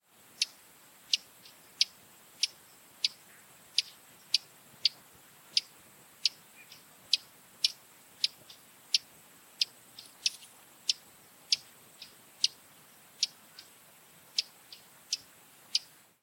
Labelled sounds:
Red Fox Sparrow (Passerella iliaca)
- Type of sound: call
- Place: Powderhorn Park, Minneapolis, Hennepin, Minnesota, United States
- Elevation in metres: 250
- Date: 2010-10-07 11:20
- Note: A migrating bird calling from thick vegation at the edge of urban park pond. This vocalization corresponds to the Check call mentioned in BNA. Recording from ~20m